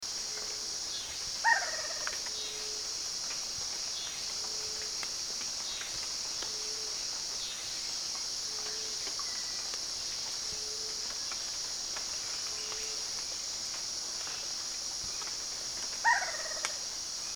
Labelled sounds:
Malayan Banded Pitta (Hydrornis irena)
- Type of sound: call
- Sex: male
- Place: Pahang; Deerland, Malaysia
- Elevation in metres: 35
- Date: 2009-11-14 08:30
- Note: An unusual call, given in response to playback of XC96403. Bird not seen so sex not determined but either the same bird as XC96401-2 or its mate. I suspect this cut is the male. In mature tall lowland forest